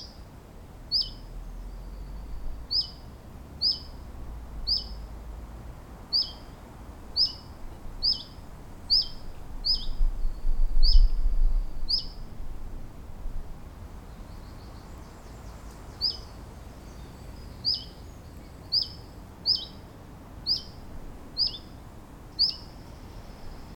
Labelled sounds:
Common Chiffchaff (Phylloscopus collybita)